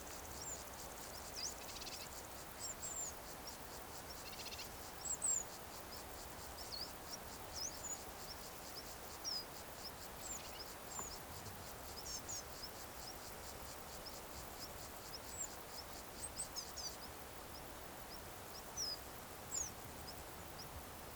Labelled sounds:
Coal Tit (Periparus ater)
- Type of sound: call
- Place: Gäfner Höhe, Laterns, Vorarlberg, Austria
- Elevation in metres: 1800
- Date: 2021-10-20 11:35
- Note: mountain pass, 1790m asl, "DayMig", Teil 2